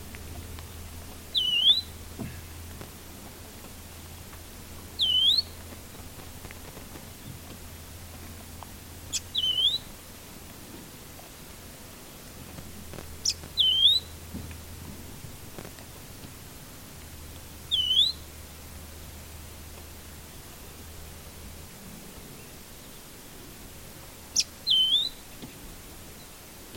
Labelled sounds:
Sabota Lark (Calendulauda sabota)
- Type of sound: call
- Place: Grahamstown, Western District, Eastern Cape, South Africa
- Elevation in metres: 340
- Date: 2016-04-03 11:00
- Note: Bird seen calling from the top of a tree